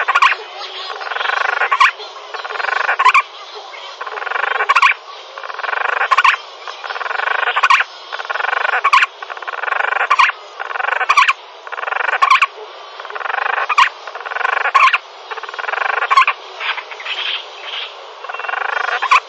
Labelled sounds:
Band-rumped Storm Petrel (Hydrobates castro)
- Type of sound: song